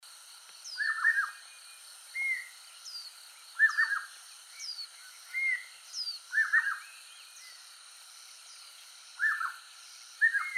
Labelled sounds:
Grey-sided Scimitar Babbler (Erythrogenys swinhoei)
- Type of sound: call
- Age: adult
- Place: Huangshan City, Anhui, China
- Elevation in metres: 600
- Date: 2012-06-30 05:58
- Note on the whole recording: BY SONY PCM-50